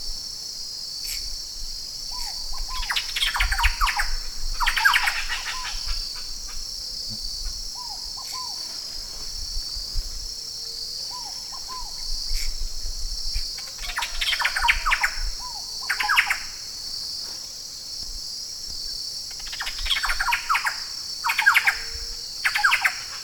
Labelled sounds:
Thrush-like Wren (Campylorhynchus turdinus)
- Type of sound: alarm call
- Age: adult, juvenile
- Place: Estreito, Maranhão Fazenda Monte pio, Brazil
- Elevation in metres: 240
- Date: 2023-07-09 6:09
- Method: in the hand